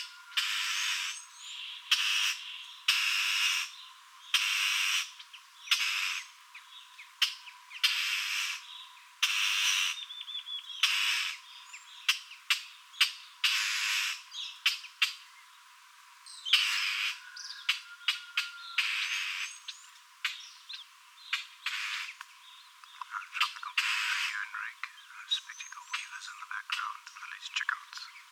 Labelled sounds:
Tropical Boubou (Laniarius major)
- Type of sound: call